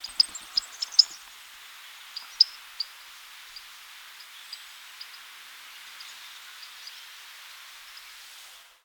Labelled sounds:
Black-fronted Dotterel (Elseyornis melanops)
- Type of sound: alarm call, call
- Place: Kyeemagh, Rockdale City Council, New South Wales, Australia
- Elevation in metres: 0
- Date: 2017-06-04 16:00
- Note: Birds flushed from wetland by raptor